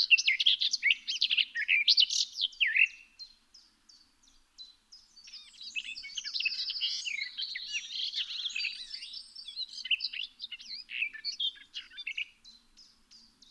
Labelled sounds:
Garden Warbler (Sylvia borin)
- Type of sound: song